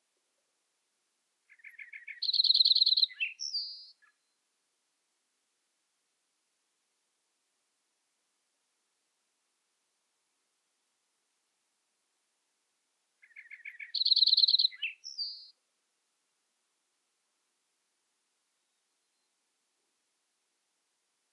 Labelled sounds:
Lincoln's Sparrow (Melospiza lincolnii)
- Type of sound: song